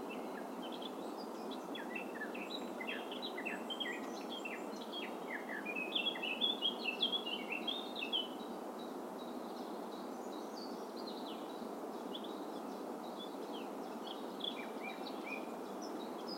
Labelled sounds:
Eurasian Blackcap (Sylvia atricapilla)
- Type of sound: song